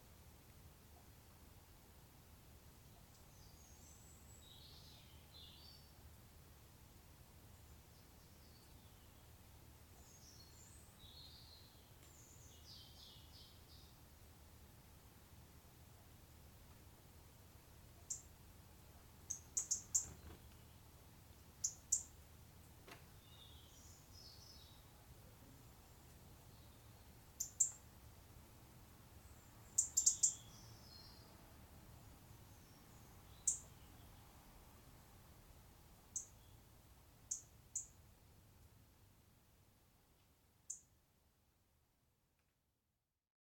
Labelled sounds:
European Robin (Erithacus rubecula)